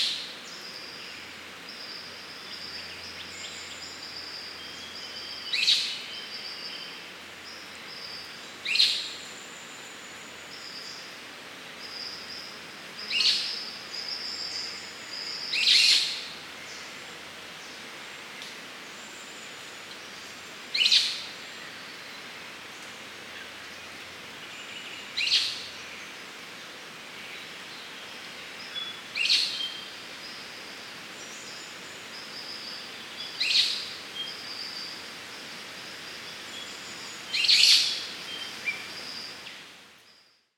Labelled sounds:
White-bellied Cuckooshrike (Coracina papuensis)
- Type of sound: call